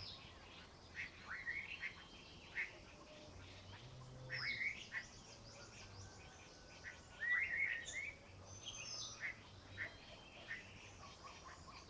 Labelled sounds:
Grey-sided Laughingthrush (Pterorhinus caerulatus)